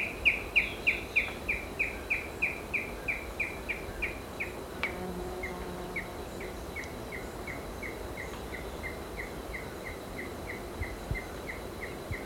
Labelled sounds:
Tyrannine Woodcreeper (Dendrocincla tyrannina)
- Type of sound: song